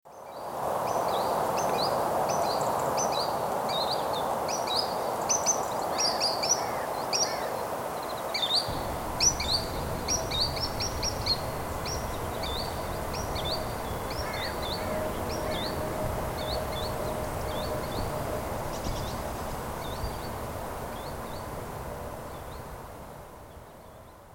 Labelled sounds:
Green Sandpiper (Tringa ochropus)
- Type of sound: flight call
- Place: Old Woking, Surrey, England, United Kingdom
- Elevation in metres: 20